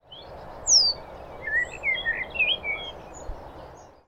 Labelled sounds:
Common Reed Bunting (Emberiza schoeniclus)
- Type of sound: call
- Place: Arrondissement de Saint-Brieuc (near Guerlédan), Côtes-d'Armor, Brittany, France
- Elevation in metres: 120
- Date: 2022-04-19 09:30